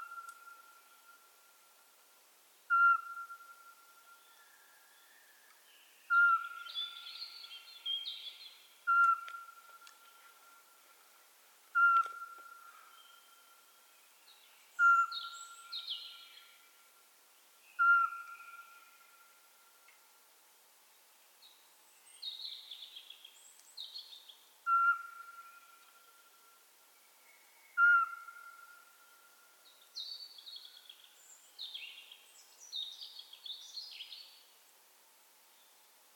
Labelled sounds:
Eurasian Pygmy Owl (Glaucidium passerinum)
- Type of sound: song